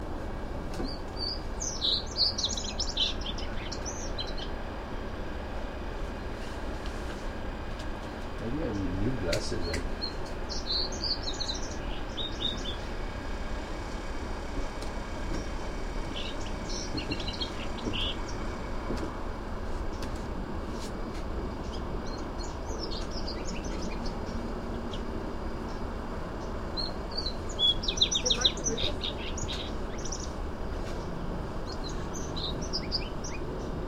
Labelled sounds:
Song Sparrow (Melospiza melodia)
- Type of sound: song
- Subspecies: morphna
- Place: Colony Farm, Coquitam, British Columbia, Canada
- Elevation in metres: 0
- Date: 2015-09-07 07:30